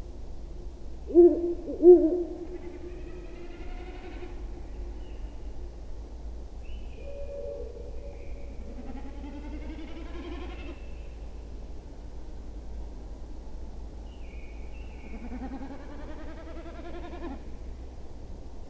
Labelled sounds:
Ural Owl (Strix uralensis)
- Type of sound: song